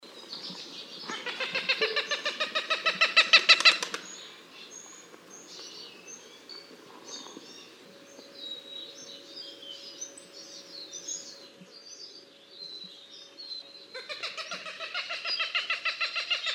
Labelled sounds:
Cooper's Hawk (Accipiter cooperii)
- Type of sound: call
- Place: Portal, Arizona, United States
- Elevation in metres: 1400
- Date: 2015-06-24 07:59
- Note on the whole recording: adult, parent of recently-fledged juvenile, agitated about something to do with the fledged bird and not caring about me (landed near me, with an over-recorded song at 1:47); calls after 2:40 and 3:30 were in flight, most of rest perched, but bird not always in view